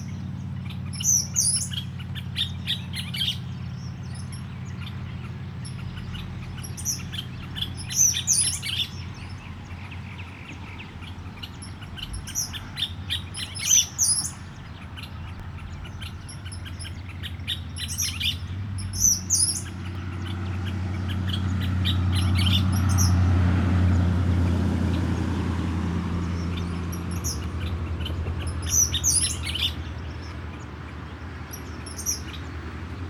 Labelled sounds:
Scissor-tailed Flycatcher (Tyrannus forficatus)
- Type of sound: song